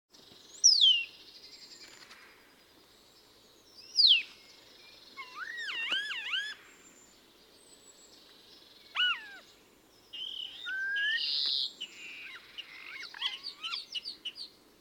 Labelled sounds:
Common Starling (Sturnus vulgaris)
- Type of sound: song
- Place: Källedalen, Fröstorp, Tibro, Västergötland, Sweden
- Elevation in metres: 140
- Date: 2012-03-23 16:46